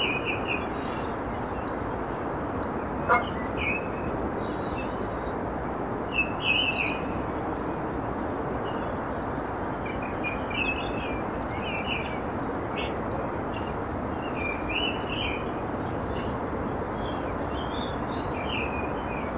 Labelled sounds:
Canada Goose (Branta canadensis)
- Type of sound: call